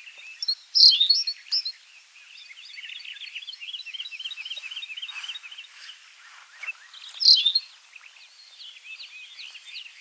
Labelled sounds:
Tawny Pipit (Anthus campestris)
- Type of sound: song